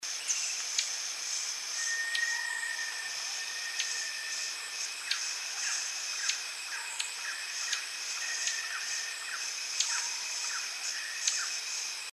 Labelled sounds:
Yellow-backed Tanager (Hemithraupis flavicollis)
- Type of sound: call
- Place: Parque Estadual Chandless, Santa Rosa do Purus, Acre, Brazil
- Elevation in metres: 265
- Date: 2008-08-04 18:01
- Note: DCB 625-12f